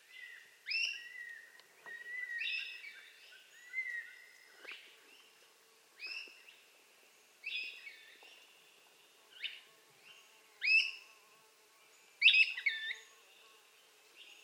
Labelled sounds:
Nutting's Flycatcher (Myiarchus nuttingi)